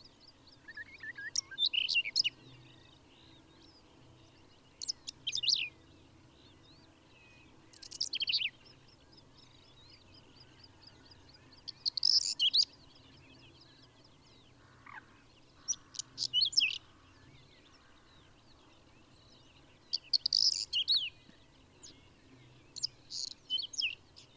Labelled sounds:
Whinchat (Saxicola rubetra)
- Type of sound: song